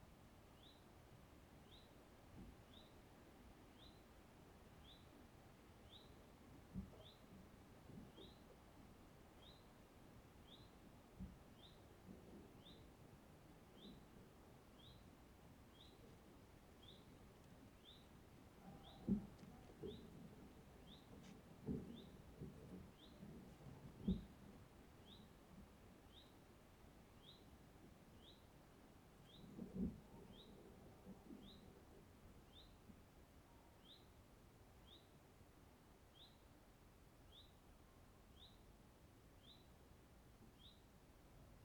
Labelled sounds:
Common Chiffchaff (Phylloscopus collybita)
- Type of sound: call